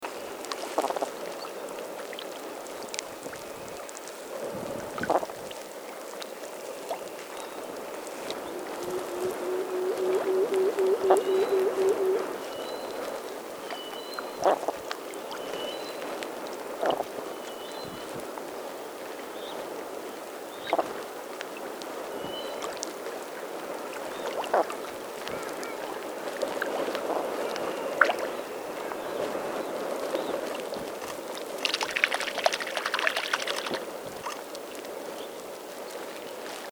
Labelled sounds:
Spectacled Eider (Somateria fischeri)
- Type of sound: call
- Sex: female, male
- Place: Gaswell Road, Barrow, North Slope Borough, Alaska, United States
- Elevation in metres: 0
- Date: 2015-06-12 12:33
- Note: The female seemed to do almost all of the feeding, with the male following close behind. The birds were only about 5m from me - these calls are very quiet indeed. Same pair as XC276963